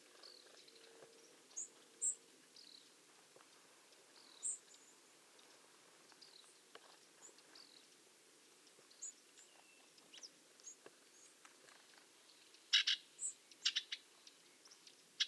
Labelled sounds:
House Wren (Troglodytes aedon)